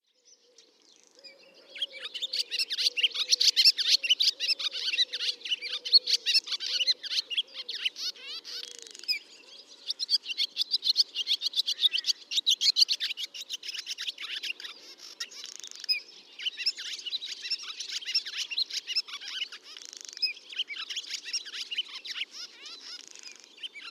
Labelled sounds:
Barn Swallow (Hirundo rustica)
- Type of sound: song
- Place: Haarlo, Berkelland, Gelderland, Netherlands
- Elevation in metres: 20
- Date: 2016-06-12 09:00